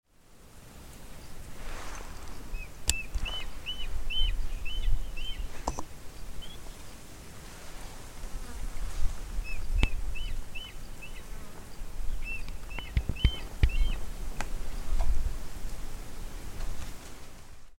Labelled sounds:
Crested Honey Buzzard (Pernis ptilorhynchus)
- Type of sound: flight call
- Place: Doi Lang, near Upper Army Checkpoint, Thailand
- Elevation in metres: 2000
- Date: 2008-11-16 14:35